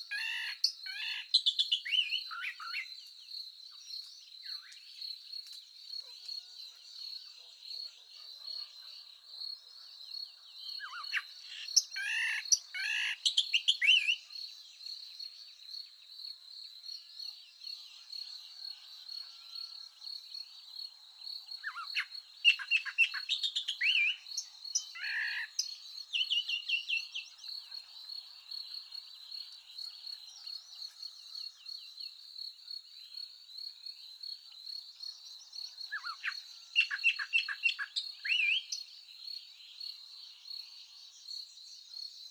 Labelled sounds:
Blue Mockingbird (Melanotis caerulescens)